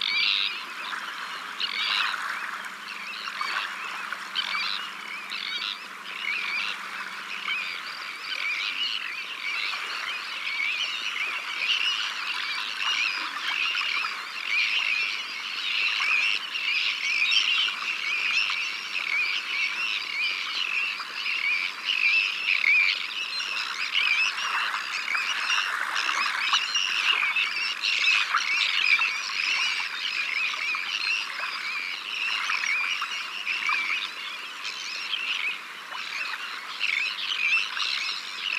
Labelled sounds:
Sandwich Tern (Thalasseus sandvicensis)
- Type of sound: flight call